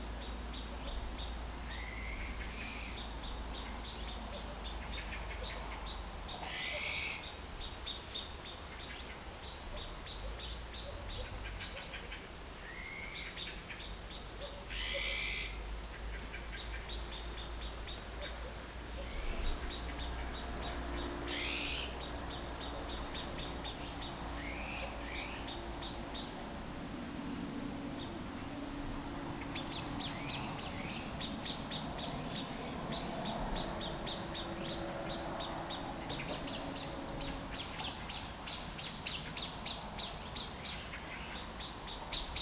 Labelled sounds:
Common Blackbird (Turdus merula)
- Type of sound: alarm call